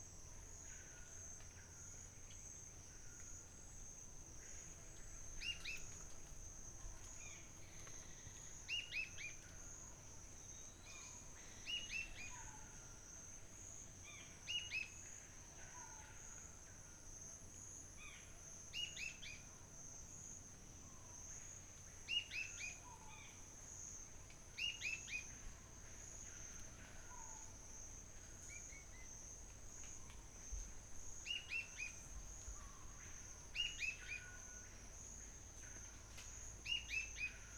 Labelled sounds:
Yellow-browed Antbird (Hypocnemis hypoxantha)
- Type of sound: quiet calls
- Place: Anavilhanas Jungle Lodge, municipality of Novo Airão, Rio Negro, Brazil
- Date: 2009-04-04
- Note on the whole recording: track T1905